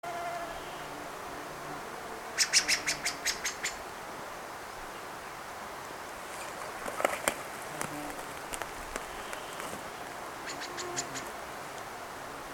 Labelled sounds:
Dusky Thrush (Turdus eunomus)
- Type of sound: alarm call
- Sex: female
- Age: adult
- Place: Momskiy Natsional'nyy Ulus, Sakha Republic, Russian Federation
- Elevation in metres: 480
- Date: 2021-06-12 15:30